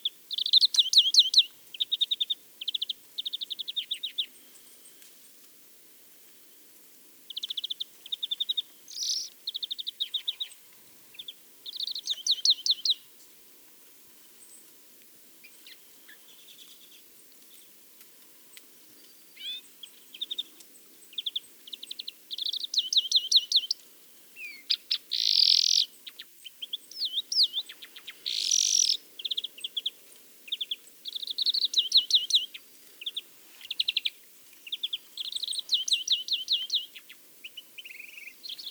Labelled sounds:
European Greenfinch (Chloris chloris)
- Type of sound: song